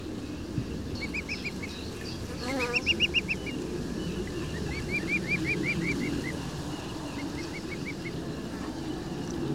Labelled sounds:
Mute Swan (Cygnus olor)
- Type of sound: call
- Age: nestling
- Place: Natuurgebied Willeskop. (near Oudewater), Oudewater, Utrecht, Netherlands
- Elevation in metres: 0
- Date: 2021-06-26 17:40
- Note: Two adult with three downy chicks. The chicks were calling